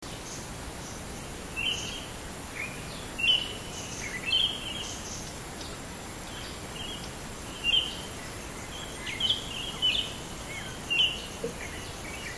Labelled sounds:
Stuhlmann's Starling (Poeoptera stuhlmanni)
- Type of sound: call, flight call
- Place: Mau Forest, Kenya
- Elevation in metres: 2200
- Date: 2011-01-21 18:00
- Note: Calls of a small flock flying in and out of a fruiting tree